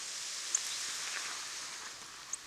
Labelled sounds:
Little Bunting (Emberiza pusilla)
- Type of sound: call
- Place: Argalant, Töv, Mongolia
- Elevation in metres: 1200
- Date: 2022-09-10 08:00